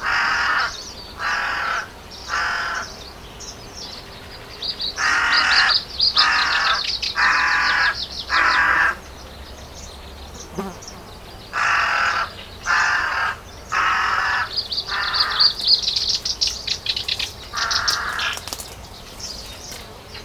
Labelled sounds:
Carrion Crow (Corvus corone)
- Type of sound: call